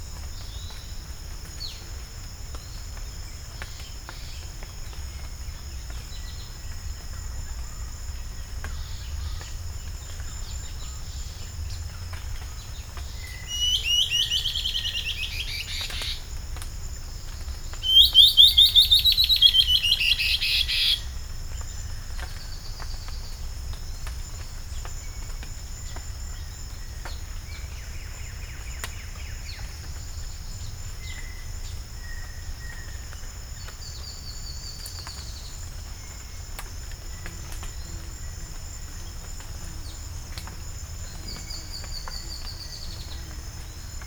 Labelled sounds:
Bicolored Antbird (Gymnopithys bicolor)
- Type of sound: song